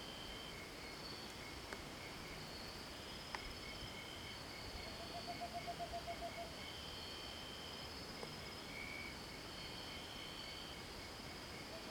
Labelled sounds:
Whiskered Screech Owl (Megascops trichopsis)
- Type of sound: song